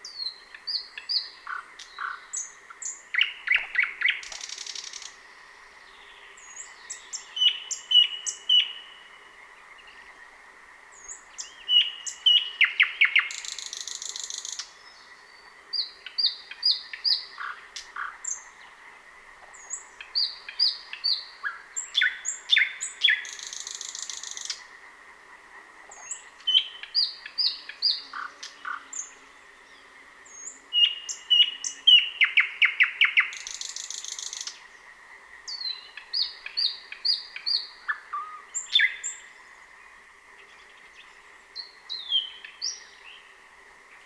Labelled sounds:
Thrush Nightingale (Luscinia luscinia)
- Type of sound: song